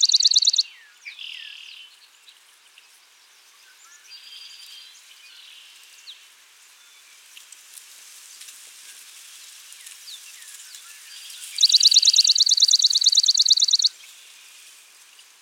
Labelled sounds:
Swamp Sparrow (Melospiza georgiana)
- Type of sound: song